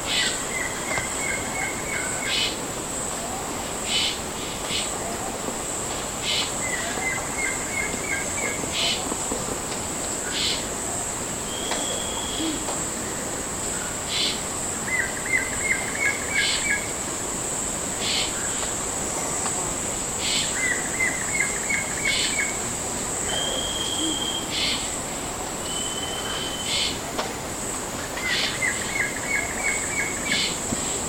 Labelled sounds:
Buff-breasted Paradise Kingfisher (Tanysiptera sylvia)